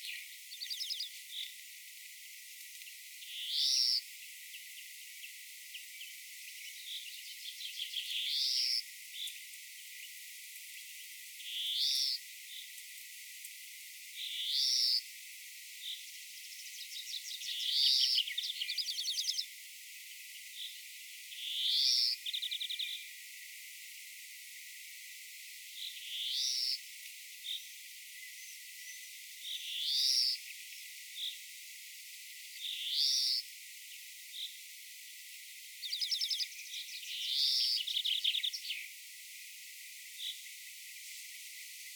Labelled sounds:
European Greenfinch (Chloris chloris)
- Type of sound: call